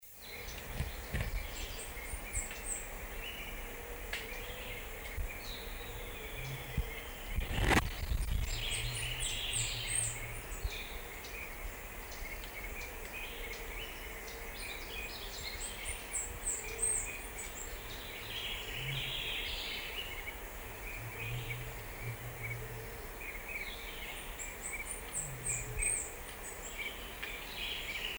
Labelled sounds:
Golden-winged Sparrow (Arremon schlegeli)
- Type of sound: song
- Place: Reserva Los Besotes_Vereda Los Besotes (Cerro Los Besotes), municipio Valledupar, Cesar, Colombia
- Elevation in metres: 800
- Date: 2001-05-28 06:30